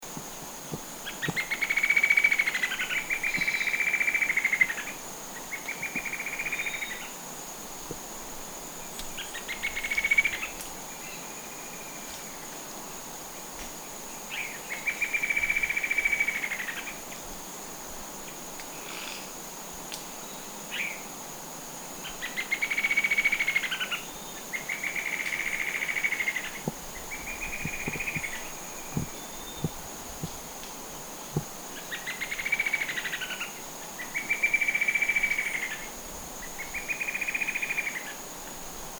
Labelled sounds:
Bahia Antwren (Herpsilochmus pileatus)
- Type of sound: call, song
- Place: Estação Veracruz, Porto Seguro, BA, Brazil
- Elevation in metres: 70
- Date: 2012-05-13 06:30
- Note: FNJV 29803 - Casa da Floresta